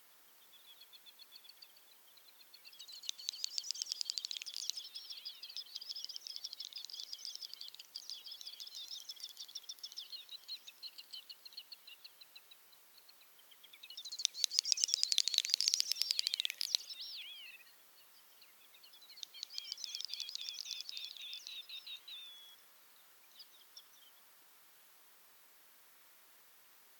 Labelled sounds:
Great Snipe (Gallinago media)
- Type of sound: song